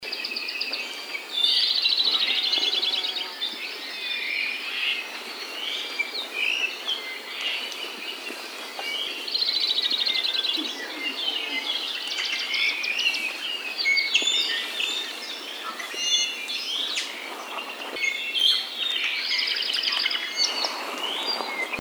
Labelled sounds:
Hawaii Creeper (Loxops mana)
- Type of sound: song
- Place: Hakalau NWR, E slope Mauna Kea, Hawai'i (Big Island), HA, United States
- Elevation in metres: 1900
- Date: 2008-03-23 14:30